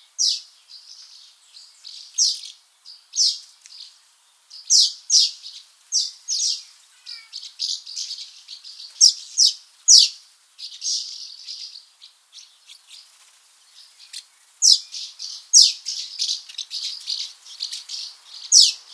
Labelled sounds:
Common House Martin (Delichon urbicum)